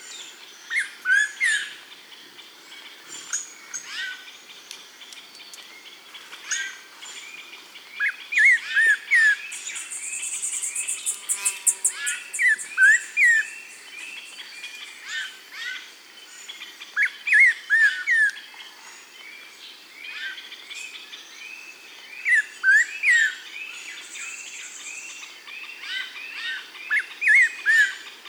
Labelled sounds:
Black-throated Grosbeak (Saltator fuliginosus)
- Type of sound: song